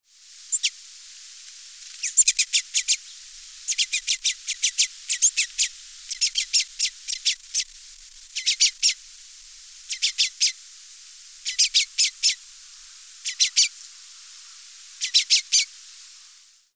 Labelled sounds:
Diuca Finch (Diuca diuca)
- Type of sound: call
- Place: Rio Limay, Rio Negro, Argentina
- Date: 2002-10-02